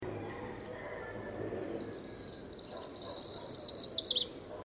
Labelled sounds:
Mangrove Warbler (Setophaga petechia)
- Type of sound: song
- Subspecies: petechia
- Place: Durants, Saint James, Barbados
- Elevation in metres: 20
- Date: 2019-08-30 07:00